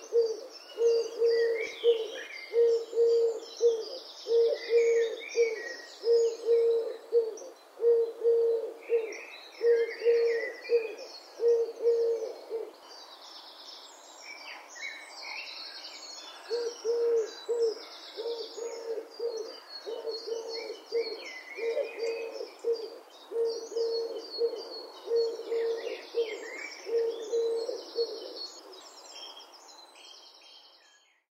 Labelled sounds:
Eurasian Collared Dove (Streptopelia decaocto)
- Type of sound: song